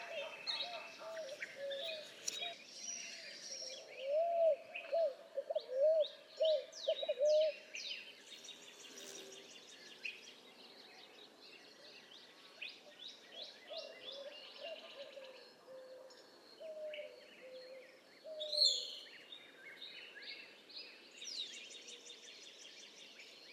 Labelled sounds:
Red-billed Pigeon (Patagioenas flavirostris)